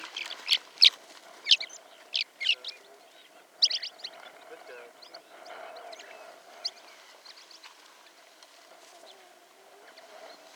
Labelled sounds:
Greater Short-toed Lark (Calandrella brachydactyla)
- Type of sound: flight call
- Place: Rogliano, Haute-Corse, Corse, France
- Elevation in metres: 0
- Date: 2019-04-16 18:00